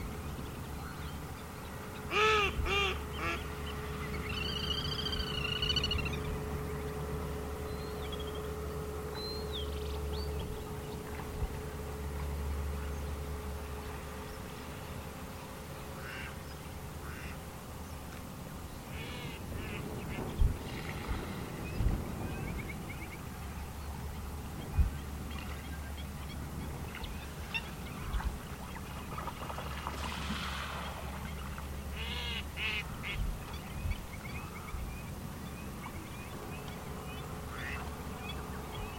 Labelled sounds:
Red-billed Teal (Anas erythrorhyncha)
- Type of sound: call
- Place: Grahamstown, Western District, Eastern Cape, South Africa
- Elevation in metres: 600
- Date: 2016-05-05 16:30
- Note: Birds seen swimming in a large settling pond with other water birds in the late afternoon in autumn